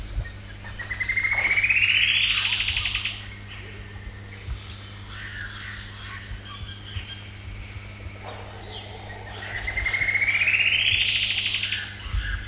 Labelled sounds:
Striped Woodcreeper (Xiphorhynchus obsoletus)
- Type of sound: call
- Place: Cocha Cashu Biological Station, Manu National Park, Peru
- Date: 2001-09-18
- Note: two calls. Habitat: Evergreen lowland forest, Flood plain forest. Ref: CC8B570